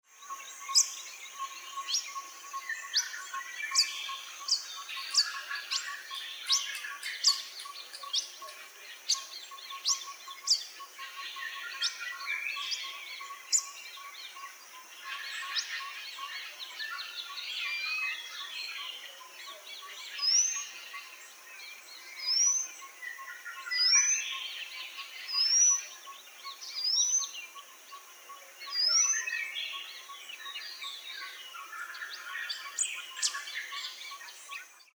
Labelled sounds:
Pin-tailed Whydah (Vidua macroura)
- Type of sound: call, song
- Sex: male
- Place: Buhoma, Bwindi Impenetrable Forest, Uganda
- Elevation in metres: 1500
- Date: 2015-03-01 12:08
- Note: One male perched 3 meters from the ground. One female foraging on the ground. Habitat: garden, secondary evergreen forest